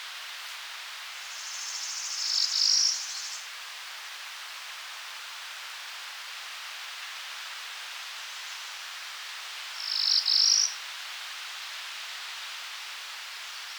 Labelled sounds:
Cerulean Warbler (Setophaga cerulea)
- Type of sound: song